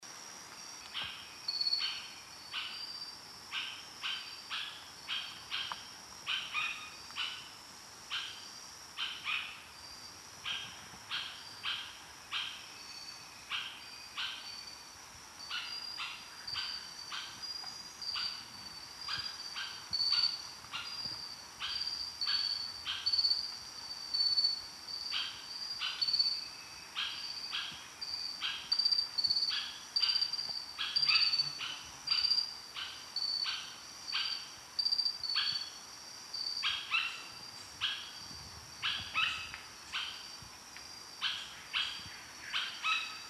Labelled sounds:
Pernambuco Foliage-gleaner (Automolus lammi)
- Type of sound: call, song
- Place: Estação Ecológica de Murici, Murici, Alagoas, Brazil
- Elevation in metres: 580
- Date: 2003-09-24 17:05
- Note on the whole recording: DCB 455-16, natural and song after play-back